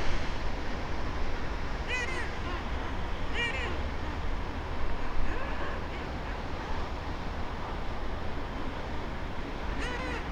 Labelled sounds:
Common Murre (Uria aalge)
- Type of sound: call